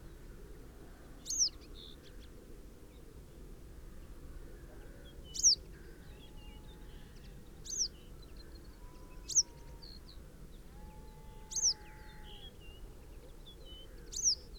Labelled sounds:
Western Yellow Wagtail (Motacilla flava)
- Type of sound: flight call